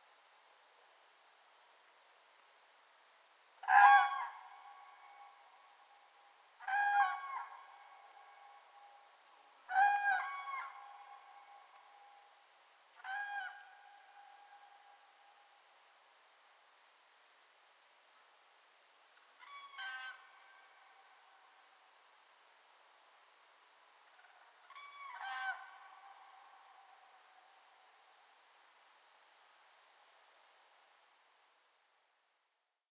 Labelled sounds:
Common Crane (Grus grus)